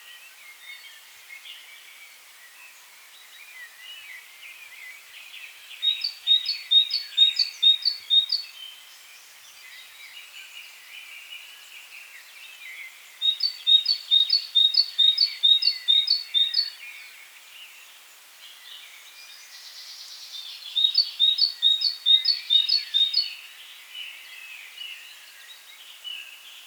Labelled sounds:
Great Tit (Parus major)
- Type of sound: song